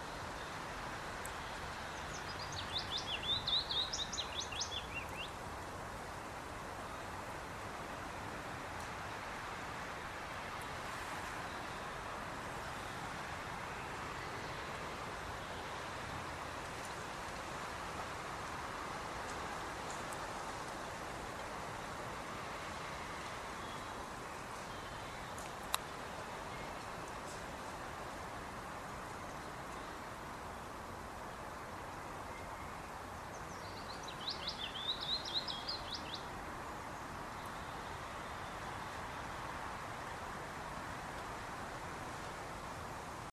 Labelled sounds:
Willow Warbler (Phylloscopus trochilus)
- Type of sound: song